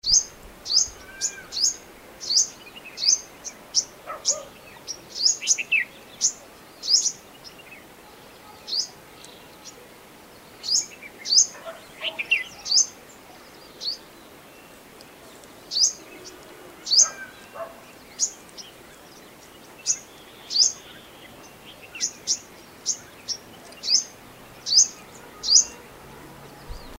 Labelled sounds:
Purple Sunbird (Cinnyris asiaticus)
- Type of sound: call
- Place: Bhimtal, Uttarakhand, India
- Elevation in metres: 1500
- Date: 2011-03-02